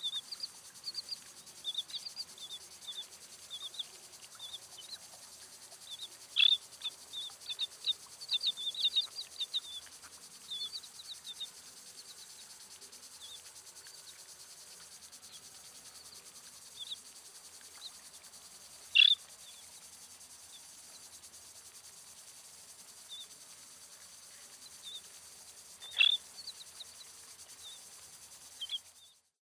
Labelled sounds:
Royal Tern (Thalasseus maximus)
- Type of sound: begging call